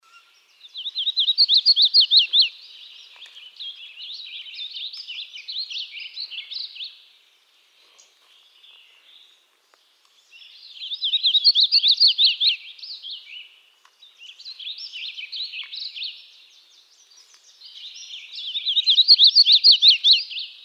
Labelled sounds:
Painted Whitestart (Myioborus pictus)
- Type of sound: call, song
- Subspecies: pictus
- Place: Arcadia Campground, Pinalenos, Graham County, Arizona, United States
- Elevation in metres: 2000
- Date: 2015-06-03 06:04